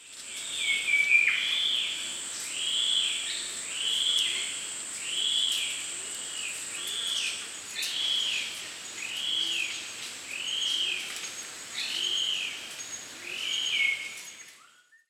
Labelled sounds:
Varied Triller (Lalage leucomela)
- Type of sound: song
- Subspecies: leucomela
- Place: Daintree National Park (near Kimberley), Queensland, Australia
- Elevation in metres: 160
- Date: 2013-11-02 07:00